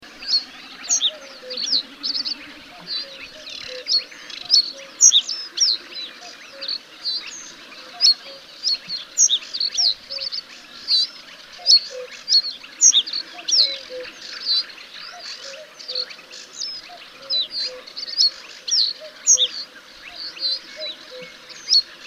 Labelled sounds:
Common Reed Bunting (Emberiza schoeniclus)
- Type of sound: song, song long type
- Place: Biebrza, Bagno Ławki (Ławki Swamp), Lower Biebrza Basin, Długa Luka, Poland
- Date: 2012-05-06 5:00